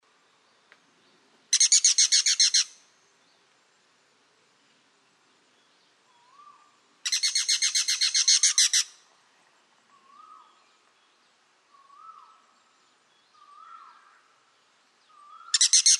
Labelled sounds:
Chestnut-winged Cuckoo (Clamator coromandus)
- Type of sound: call, song
- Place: Dongzhai Nature Reserve, Henan Province, China
- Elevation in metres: 125
- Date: 2018-05-11 09:30